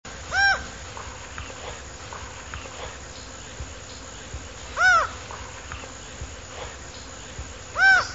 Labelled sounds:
Laughing Falcon (Herpetotheres cachinnans)
- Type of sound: call
- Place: Lamanai Archaeological Site, Indian Church Village, Orangewalk Distric, Belize
- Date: 2005-03-23